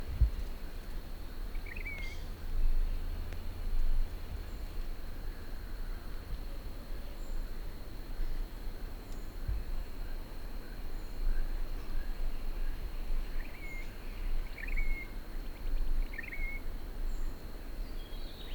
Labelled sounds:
White-bellied Wren (Uropsila leucogastra)
- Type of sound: song
- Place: Cayo; Moonracer Farm, Belize
- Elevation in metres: 285
- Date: 2016-05-10 17:00
- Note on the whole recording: Roadside forest. Field Number: BZ2016 JRS 031